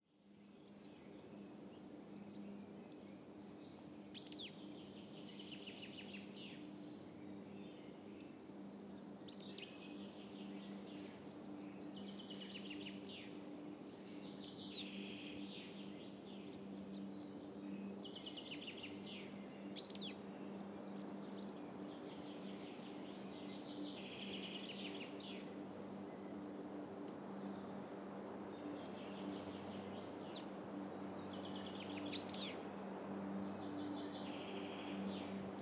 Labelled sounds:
Goldcrest (Regulus regulus)
- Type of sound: song
- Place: Gemeinde Dünserberg (near Dünserberg), Feldkirch District, Vorarlberg, Austria
- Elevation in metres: 1600
- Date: 2024-04-05 09:30
- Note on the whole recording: wSNR 30db(ISO/ITU)